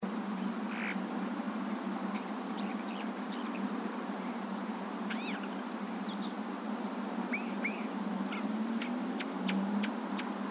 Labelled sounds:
Phainopepla (Phainopepla nitens)
- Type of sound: song
- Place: Greasewood County Park, Tucson, Pima County, Arizona, United States
- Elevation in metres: 750
- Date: 2014-01-04 14:03
- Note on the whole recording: Very quiet whisper song from a very close bird (~10m from recordist). Mimicry. Noise below 180 Hz filtered and signal amplified several dB. Habitat is Sonoran desert scrubland